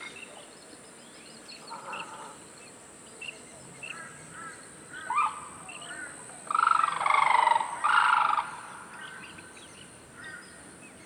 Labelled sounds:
Sarus Crane (Antigone antigone)
- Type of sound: flight call